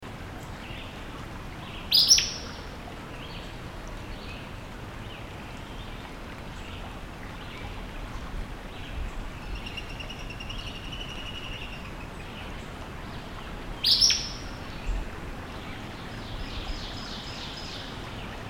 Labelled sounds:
Acadian Flycatcher (Empidonax virescens)
- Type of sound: song
- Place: Danby (near Spencer), Tompkins County, New York, United States
- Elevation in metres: 500
- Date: 2018-06-14 06:30